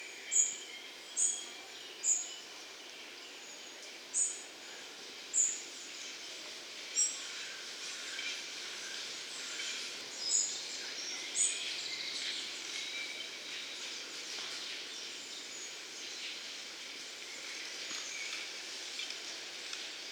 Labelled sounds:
Spotted Flycatcher (Muscicapa striata)
- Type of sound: song
- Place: Ville-d'Avray, Hauts-de-Seine, Île-de-France, France
- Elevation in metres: 130
- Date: 2020-05-17 08:00